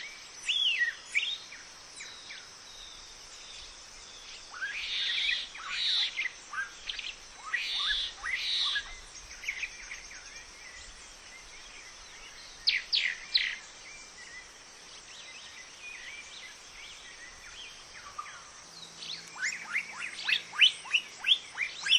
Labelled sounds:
Black-capped Donacobius (Donacobius atricapilla)
- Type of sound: song